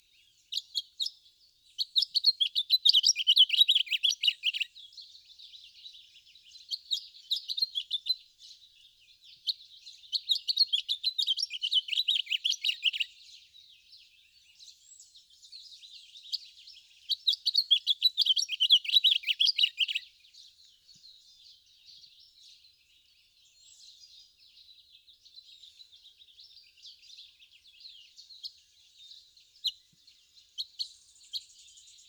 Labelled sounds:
House Finch (Haemorhous mexicanus)
- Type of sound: call, song
- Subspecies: roseipectus
- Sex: male
- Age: adult
- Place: MX - Oaxaca - SAn Agustin Etla viejo camino a San Pablo, Mexico
- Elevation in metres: 1700
- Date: 2020-07-16 07:30
- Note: Wildtronics mono amplified, Tascam DR05. Normalized -10db, aufilter in low frequency